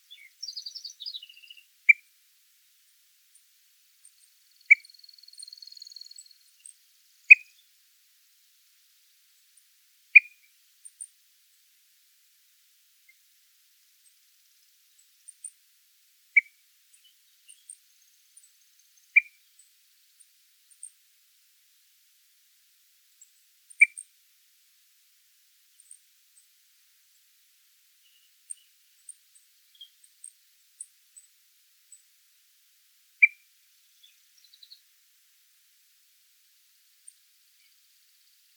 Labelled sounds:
Ash-throated Flycatcher (Myiarchus cinerascens)
- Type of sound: call